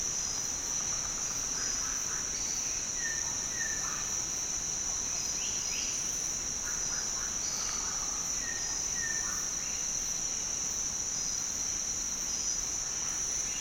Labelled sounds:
Tagula Shrikethrush (Colluricincla discolor)
- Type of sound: song
- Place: Tagula Island., Milne Bay Province, Papua New Guinea
- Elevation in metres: 300
- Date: 2017-05-06 06:30
- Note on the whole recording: Archipelago Shrike-Thrush (Colluricincla fortis discolor)